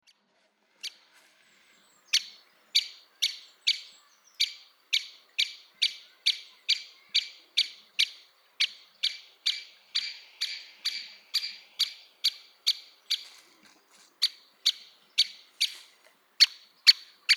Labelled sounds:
Great Spotted Woodpecker (Dendrocopos major)
- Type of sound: call
- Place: Ringsaker, Hedmark, Norway
- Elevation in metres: 140
- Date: 2014-03-11 17:00